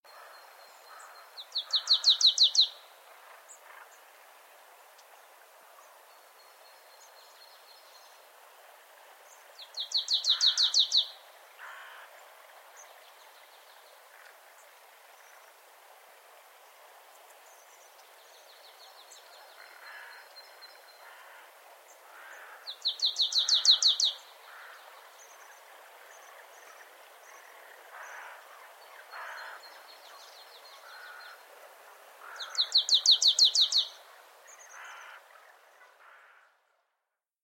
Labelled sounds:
Marsh Tit (Poecile palustris)
- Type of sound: song
- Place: Radelfingen, Aarberg, Bern, Switzerland
- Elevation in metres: 460
- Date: 2018-03-16 14:30